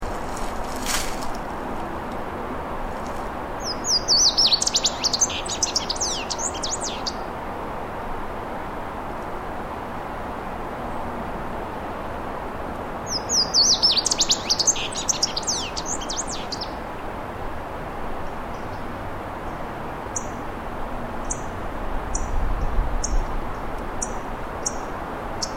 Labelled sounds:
Louisiana Waterthrush (Parkesia motacilla)
- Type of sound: call, song
- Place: 535 River Road, Willington, Tolland County, Connecticut, United States
- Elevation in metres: 120
- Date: 2014-04-18 11:00